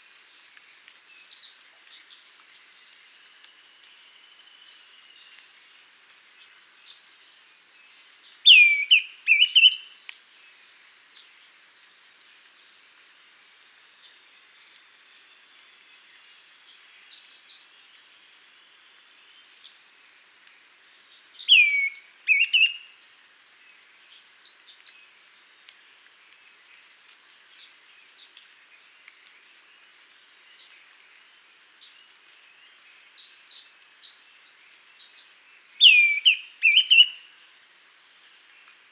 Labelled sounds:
Greenish Schiffornis (Schiffornis virescens)
- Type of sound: song